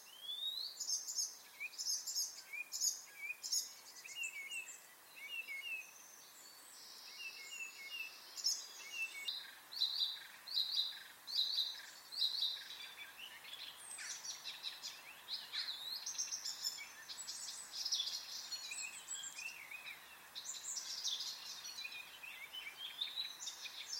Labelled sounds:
Icterine Warbler (Hippolais icterina)
- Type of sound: song